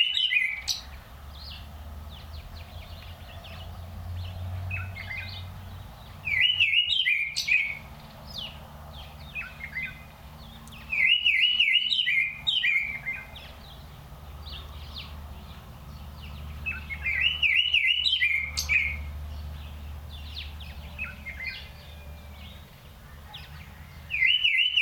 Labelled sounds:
Karoo Thrush (Turdus smithi)
- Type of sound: song